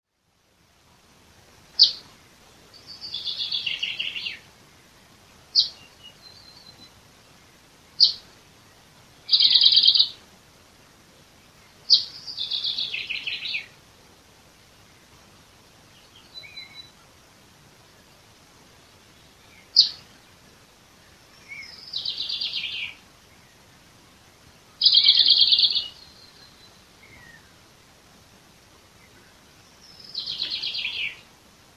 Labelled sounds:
Eastern Bonelli's Warbler (Phylloscopus orientalis)
- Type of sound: song
- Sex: male
- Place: Dabravata, Strelcha, Pazardzhik Province, Bulgaria
- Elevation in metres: 550
- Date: 2016-05-23 13:08